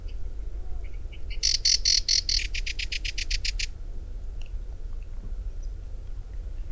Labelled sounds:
Sardinian Warbler (Curruca melanocephala)
- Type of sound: call
- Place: Hyères, Var, Provence-Alpes-Côte d'Azur, France
- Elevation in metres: 0
- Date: 2020-04-09 15:30